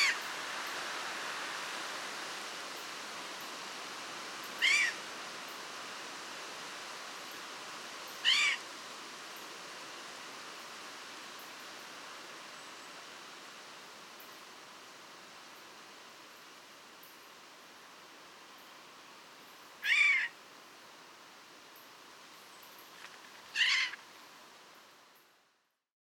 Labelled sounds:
Lidth's Jay (Garrulus lidthi)
- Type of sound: call